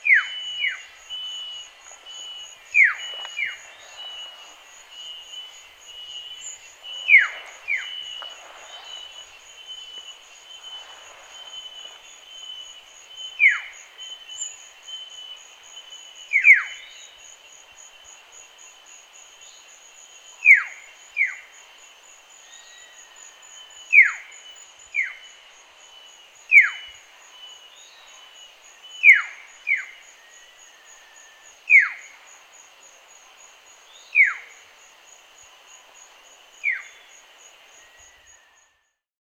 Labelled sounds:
Black-chested Jay (Cyanocorax affinis)
- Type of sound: call